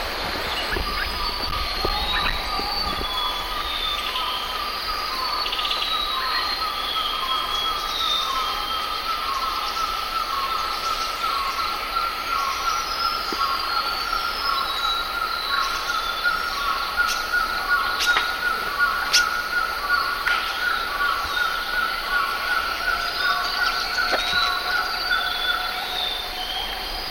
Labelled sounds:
Red-breasted Partridge (Arborophila hyperythra)
- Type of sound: song
- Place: Bakalalan, Sarawak, Borneo, Malaysia
- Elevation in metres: 1200
- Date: 2014-11-05 07:30